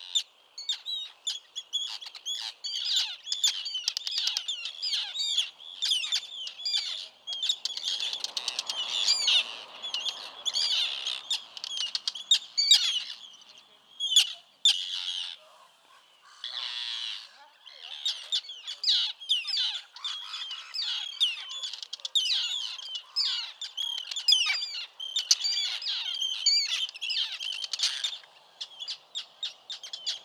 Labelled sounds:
Arctic Tern (Sterna paradisaea)